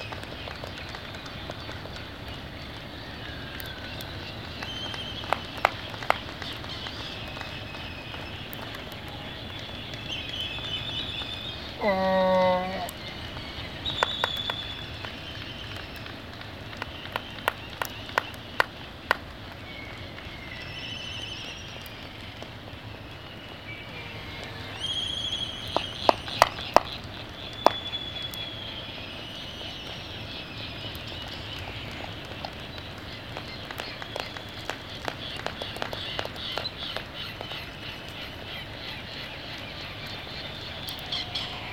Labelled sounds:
Laysan Albatross (Phoebastria immutabilis)